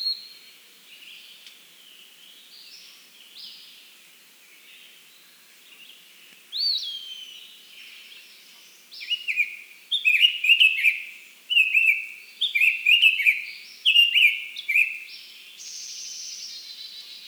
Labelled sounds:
Summer Tanager (Piranga rubra)
- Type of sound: song